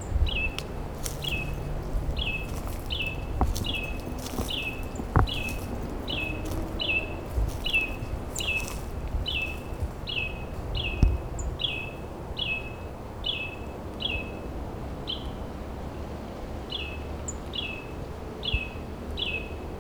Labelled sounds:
Carolina Wren (Thryothorus ludovicianus)
- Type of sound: call